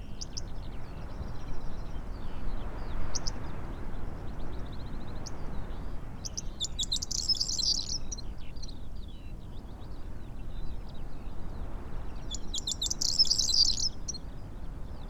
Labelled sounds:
Corn Bunting (Emberiza calandra)